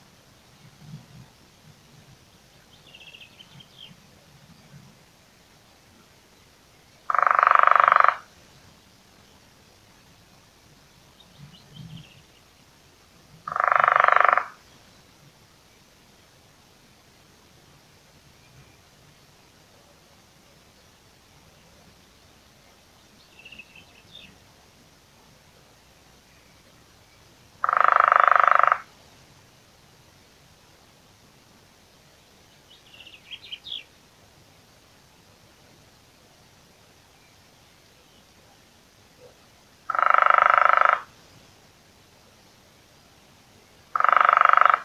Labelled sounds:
Lesser Spotted Woodpecker (Dryobates minor)
- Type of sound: drumming